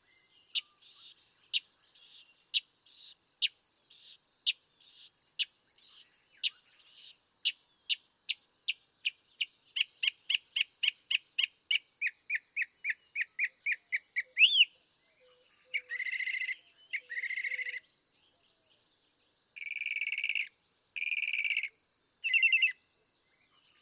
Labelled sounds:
Northern Mockingbird (Mimus polyglottos)